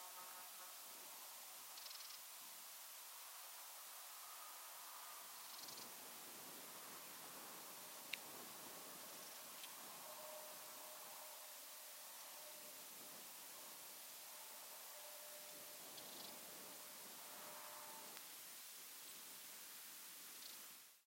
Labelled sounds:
Desert Whitethroat (Curruca minula)
- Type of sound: call